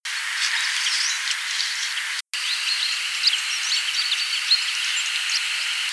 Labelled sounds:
Yellow-browed Warbler (Phylloscopus inornatus)
- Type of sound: flight call
- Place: Lège-Cap-Ferret, Gironde, Nouvelle-Aquitaine, France
- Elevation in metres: 10
- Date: 2018-10-17 08:30